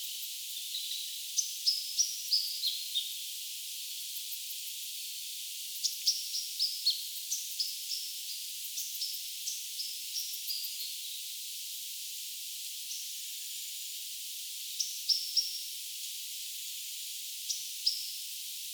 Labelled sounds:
Olive Sunbird (Cyanomitra olivacea)
- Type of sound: call